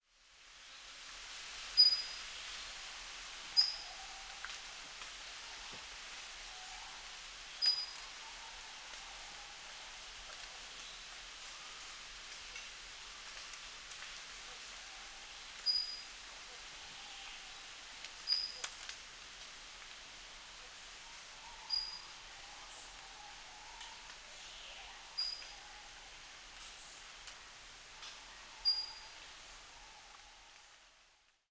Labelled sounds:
Sakhalin Leaf Warbler (Phylloscopus borealoides)
- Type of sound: call
- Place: Khlong Yee Substation, Khlong Saeng Wildlife Sanctuary, Suratthani Province, Thailand
- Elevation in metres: 100
- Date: 2016-02-13 08:30